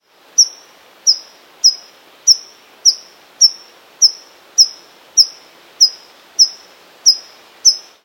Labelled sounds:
Tree Pipit (Anthus trivialis)
- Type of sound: call
- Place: Appuljärvi, Vehmaa, Vakka-Suomi, Finland
- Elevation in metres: 30
- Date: 2008-07-01 06:30